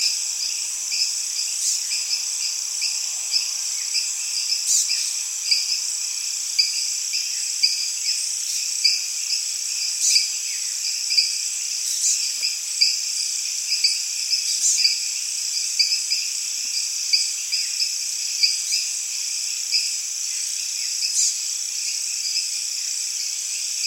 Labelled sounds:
Red-legged Honeycreeper (Cyanerpes cyaneus)
- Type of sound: call
- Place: Roura, Montagne des Chevaux, French Guiana
- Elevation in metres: 110
- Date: 2018-02-13 18:30